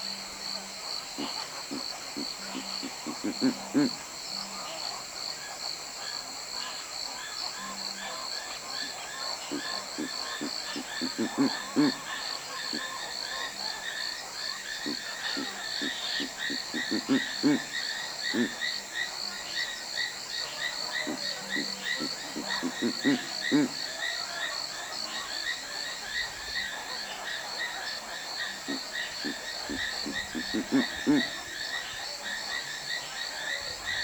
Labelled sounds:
Verreaux's Eagle-Owl (Bubo lacteus)
- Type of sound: song